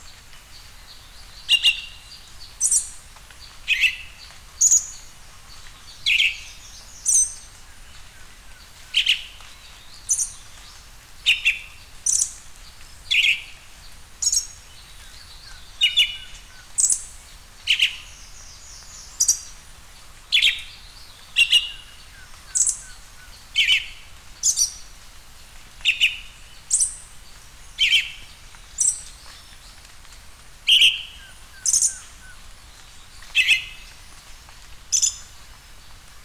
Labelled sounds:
Black-hooded Thrush (Turdus olivater)
- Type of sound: song